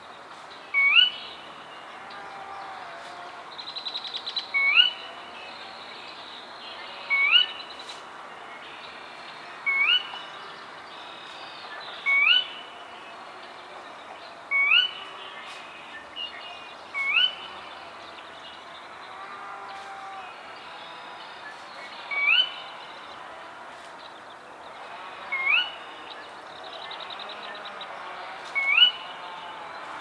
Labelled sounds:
Sora (Porzana carolina)
- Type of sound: song
- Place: Lafayette, Boulder, Colorado, United States
- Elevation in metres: 1600
- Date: 2017-06-17 09:59
- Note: A Sora going off in the marsh at Greenlee Preserve